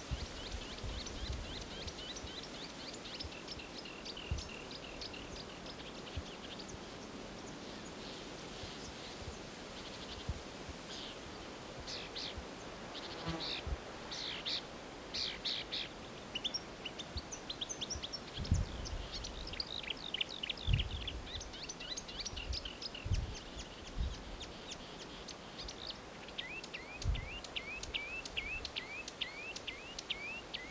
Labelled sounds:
Marsh Warbler (Acrocephalus palustris)
- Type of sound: song